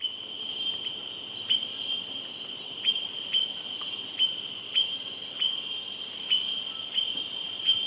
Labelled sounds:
White-breasted Wood Wren (Henicorhina leucosticta)